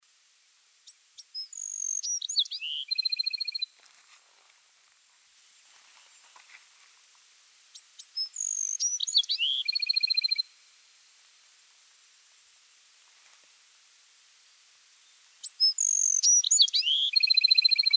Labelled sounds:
Bewick's Wren (Thryomanes bewickii)
- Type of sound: song
- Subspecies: eremophilus
- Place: Westgard Pass, White Mountains, Inyo, California, United States
- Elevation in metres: 2200
- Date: 1995-06-02